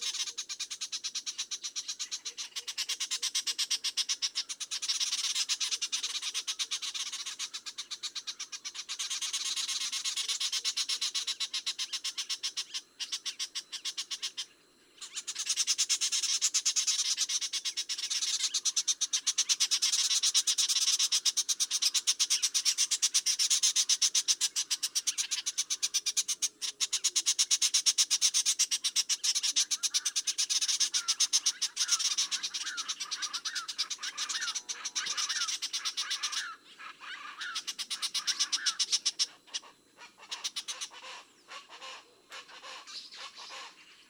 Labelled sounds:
Veracruz Wren (Campylorhynchus rufinucha)
- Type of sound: call